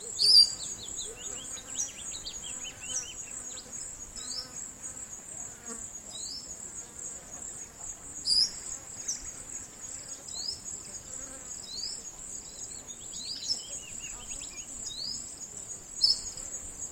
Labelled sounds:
Meyer's Parrot (Poicephalus meyeri)
- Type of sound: song
- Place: Brindavan River Camp, Zambezi River, Zambia
- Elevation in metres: 360
- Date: 2014-12-29 08:00
- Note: At the top of trees along the Zambezi river